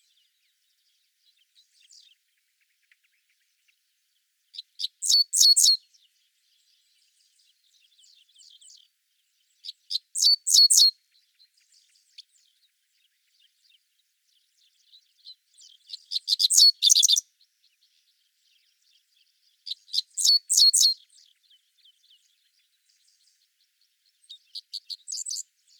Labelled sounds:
Dickcissel (Spiza americana)
- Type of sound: song